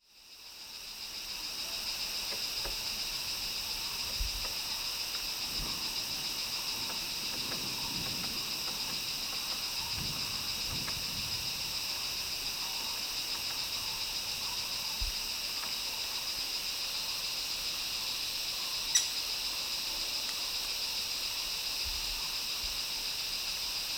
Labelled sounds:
Maroon Woodpecker (Blythipicus rubiginosus)
- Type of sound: call, song
- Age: adult
- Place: Maxwell Trail, Fraser's Hill, Malaysia
- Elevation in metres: 1200
- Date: 2023-08-16 15:20
- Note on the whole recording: Single bird foraging high in canopy on thick vines